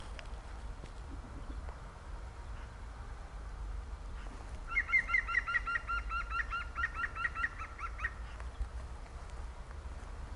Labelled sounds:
European Green Woodpecker (Picus viridis)
- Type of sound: song
- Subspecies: viridis
- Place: Gmina Kęty (near Kęty), Powiat oświęcimski, Małopolskie, Poland
- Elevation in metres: 280
- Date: 2022-02-15 13:50
- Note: habitat: Larix trees in a garden